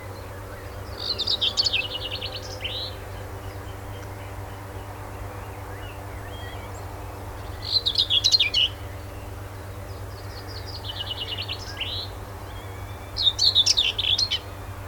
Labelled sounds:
Common Whitethroat (Curruca communis)
- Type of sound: song
- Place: Kalmthout, Antwerpen, Vlaanderen, Belgium
- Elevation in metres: 10
- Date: 2018-04-21 00:00